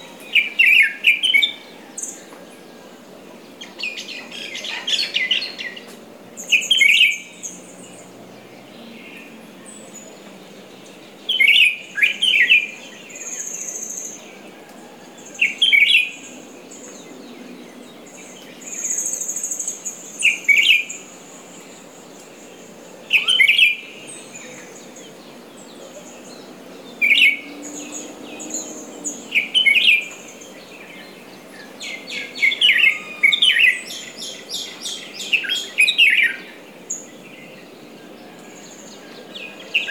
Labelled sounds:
Red-whiskered Bulbul (Pycnonotus jocosus)